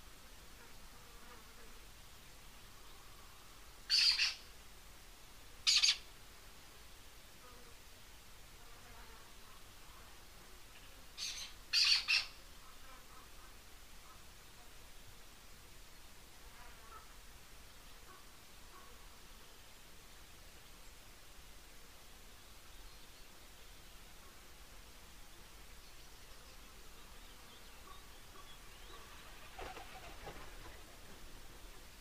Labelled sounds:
Lesser Kestrel (Falco naumanni)